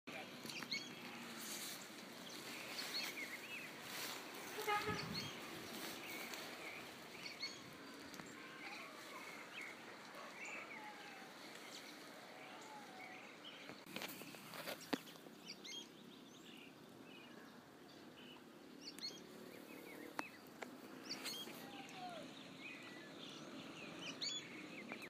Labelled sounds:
Sooty-fronted Spinetail (Synallaxis frontalis)
- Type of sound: call
- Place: Samaipata, Florida, Santa Cruz, Bolivia
- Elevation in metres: 1600
- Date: 2015-11-20 12:00